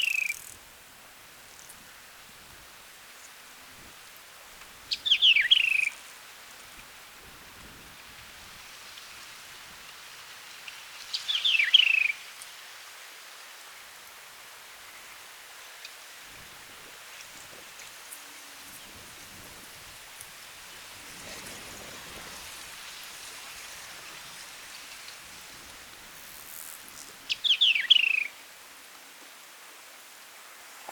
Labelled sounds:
White-eyed Vireo (Vireo griseus)
- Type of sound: song